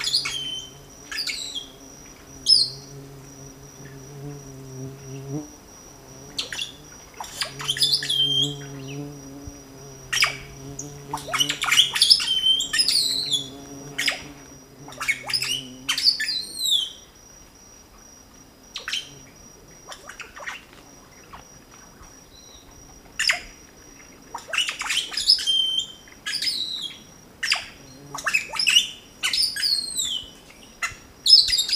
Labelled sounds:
Red-bellied Grackle (Hypopyrrhus pyrohypogaster)
- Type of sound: call